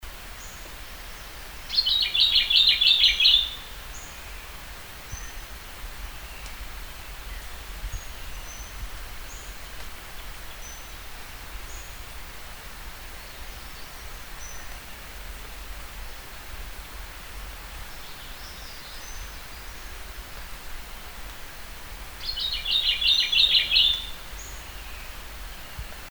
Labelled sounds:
Slaty Robin (Peneothello cyanus)
- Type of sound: song
- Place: Syoubri, Arfak Mountains, Papua, Indonesia
- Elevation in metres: 1500
- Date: 2008-08-17